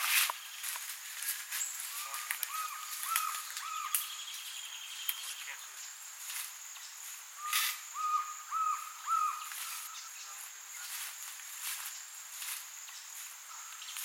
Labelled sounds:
Black-throated Trogon (Trogon rufus)
- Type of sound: call